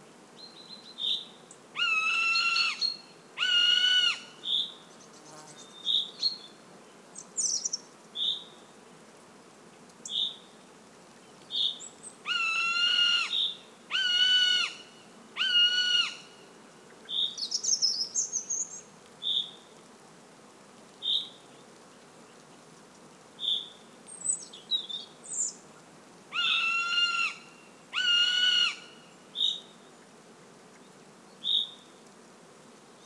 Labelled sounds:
Common Buzzard (Buteo buteo)
- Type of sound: begging call